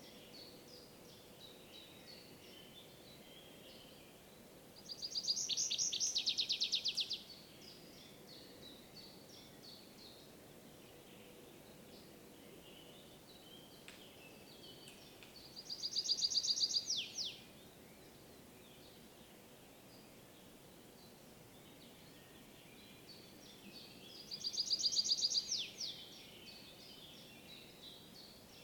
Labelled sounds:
Tree Pipit (Anthus trivialis)
- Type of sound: song